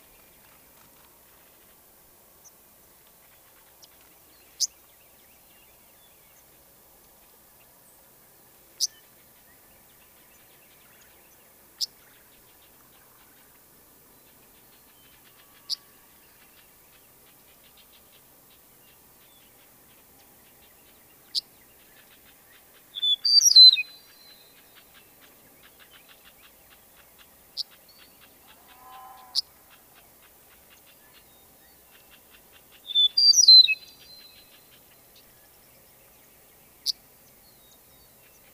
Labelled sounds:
Eastern Meadowlark (Sturnella magna)